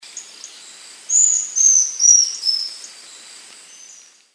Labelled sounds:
Saw-billed Hermit (Ramphodon naevius)
- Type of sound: flight call
- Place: Ubatuba, SP. Folha Seca, Brazil
- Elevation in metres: 30
- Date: 1997-09-20 08:40
- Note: Humid forest on the foothills of the coastal escarpment. This is Call A in our DVD-ROM 'Birds of Brazil'